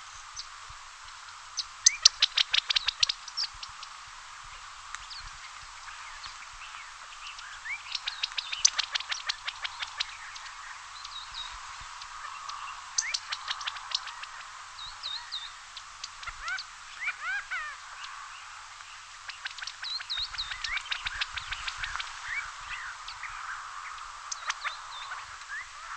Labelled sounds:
California Quail (Callipepla californica)